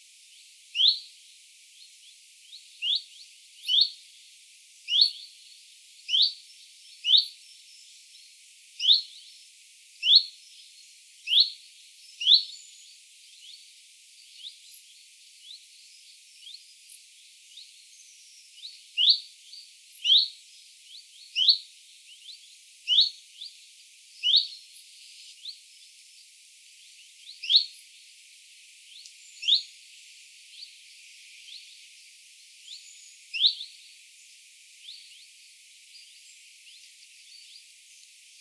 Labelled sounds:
Common Chiffchaff (Phylloscopus collybita)
- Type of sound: call